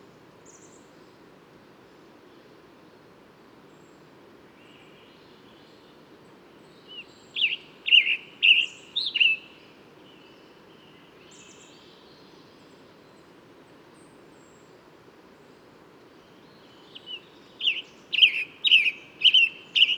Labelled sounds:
Western Tanager (Piranga ludoviciana)
- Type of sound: song